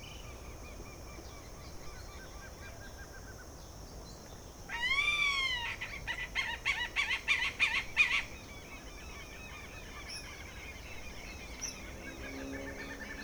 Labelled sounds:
White-tailed Hawk (Geranoaetus albicaudatus)
- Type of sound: call